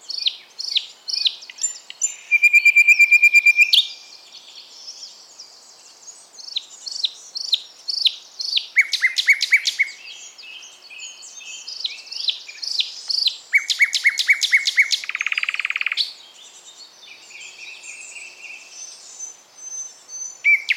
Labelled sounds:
Thrush Nightingale (Luscinia luscinia)
- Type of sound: song